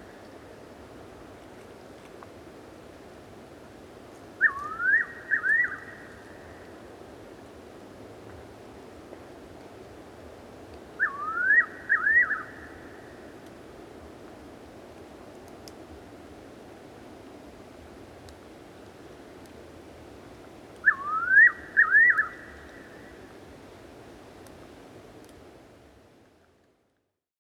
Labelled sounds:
Fiery-necked Nightjar (Caprimulgus pectoralis)
- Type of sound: song